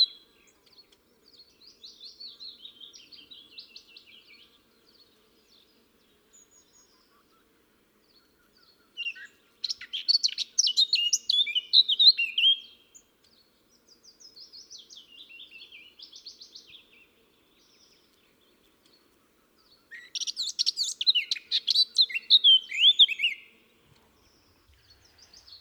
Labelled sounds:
Eurasian Blackcap (Sylvia atricapilla)
- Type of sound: song